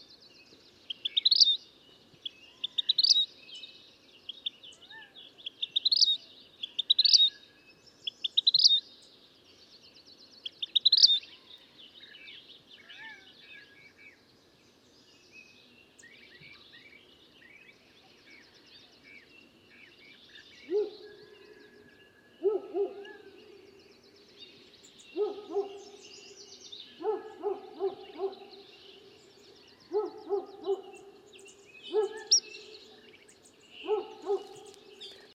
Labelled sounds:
Vermilion Flycatcher (Pyrocephalus obscurus)
- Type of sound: dawn song